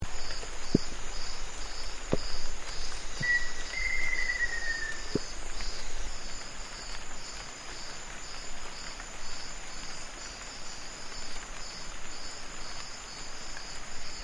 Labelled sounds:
Black-faced Antthrush (Formicarius analis)
- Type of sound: song
- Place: Manu Learning Center, Madre de Dios, Peru
- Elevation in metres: 500
- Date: 2011-07-13 09:01
- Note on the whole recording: Natural song. Habitat is advanced secondary forest